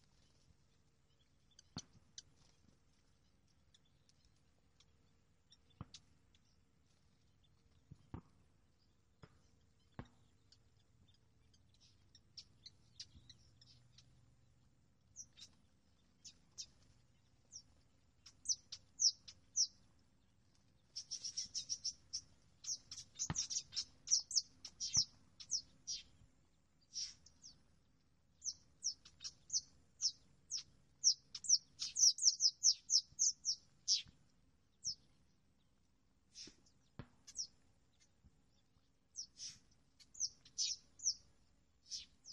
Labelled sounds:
Black-headed Weaver (Ploceus melanocephalus)